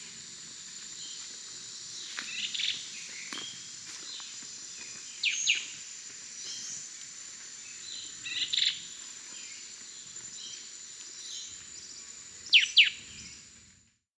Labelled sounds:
Spot-crowned Euphonia (Euphonia imitans)
- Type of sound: song